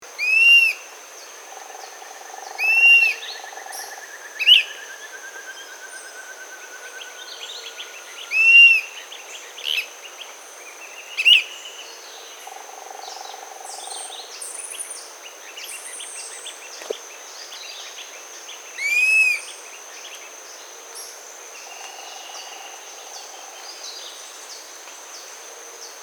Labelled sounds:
Dusky-capped Flycatcher (Myiarchus tuberculifer)
- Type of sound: call
- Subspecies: nigriceps
- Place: Rio Silanche, Pedro Vicente Maldonado, Pichincha, Ecuador
- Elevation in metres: 400
- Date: 2008-01-14 10:40